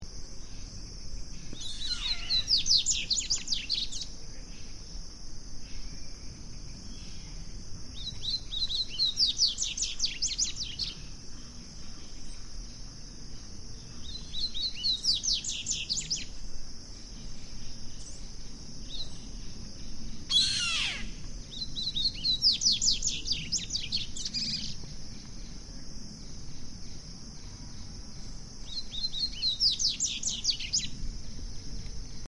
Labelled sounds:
Double-collared Seedeater (Sporophila caerulescens)
- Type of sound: song
- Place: Reserva Ecológica de Guapi Açu (REGUA), RJ, Brazil
- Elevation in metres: 30
- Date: 2011-12-08 07:05
- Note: Natural song. Recorded from the footpaths that encircle the large wetlands on the main reserve grounds